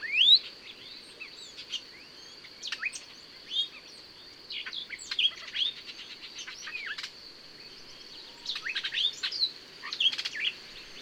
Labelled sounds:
Hooded Oriole (Icterus cucullatus)
- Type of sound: dawn song